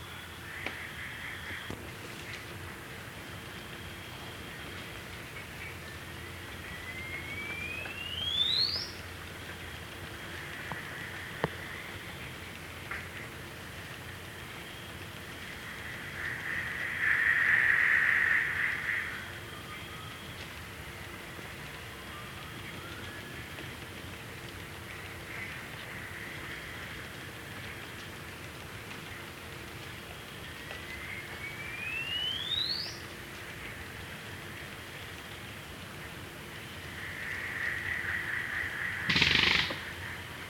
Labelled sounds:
Sickle-winged Guan (Chamaepetes goudotii)
- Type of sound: call